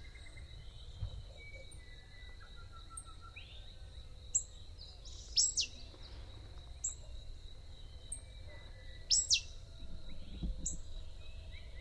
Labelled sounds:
Bridled Sparrow (Peucaea mystacalis)
- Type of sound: song